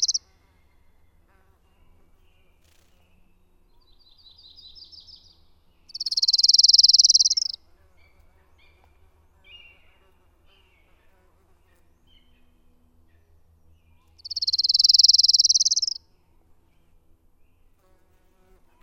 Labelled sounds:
Orange-crowned Warbler (Leiothlypis celata)
- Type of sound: song